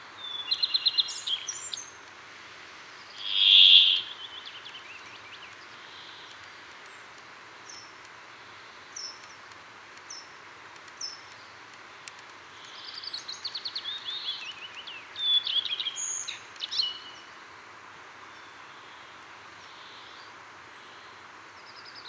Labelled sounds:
Common Redstart (Phoenicurus phoenicurus)
- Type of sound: song
- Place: Frihetsli, Norway
- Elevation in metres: 400
- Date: 2012-06-16 08:00